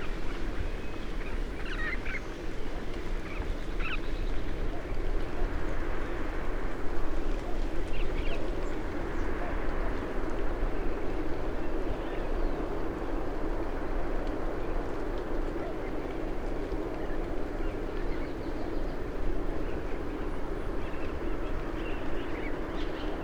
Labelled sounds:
Scaly-naped Amazon (Amazona mercenarius)
- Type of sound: call